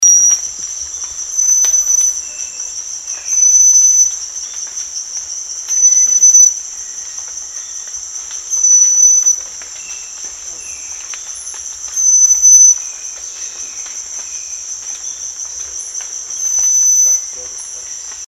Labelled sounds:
Southern Nightingale-Wren (Microcerculus marginatus)
- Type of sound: song
- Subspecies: luscinia
- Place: Las Esquinas Rainforest Lodge, Puntarenas, Costa Rica
- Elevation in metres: 100
- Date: 2012-07-04